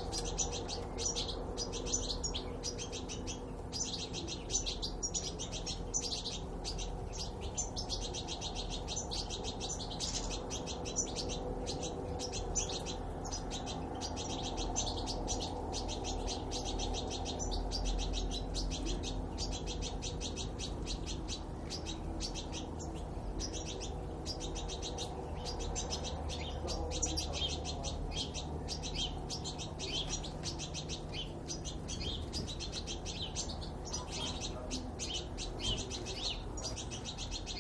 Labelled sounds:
European Goldfinch (Carduelis carduelis)